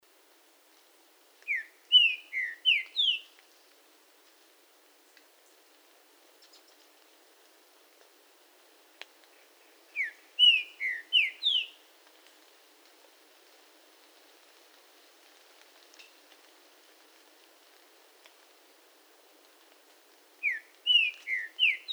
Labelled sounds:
Green-winged Saltator (Saltator similis)
- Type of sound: song
- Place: Pico da Caledônia, Nova Friburgo, RJ, Brazil
- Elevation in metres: 1880
- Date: 2018-11-03 08:00